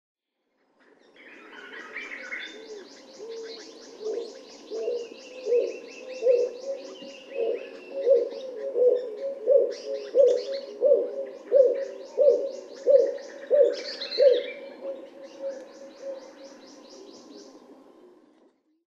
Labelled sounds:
Narina Trogon (Apaloderma narina)
- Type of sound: song
- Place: Nyachisala Forest, Kakoma, Mwinilunga, Northwestern Province, Zambia
- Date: 2019-09-19 06:30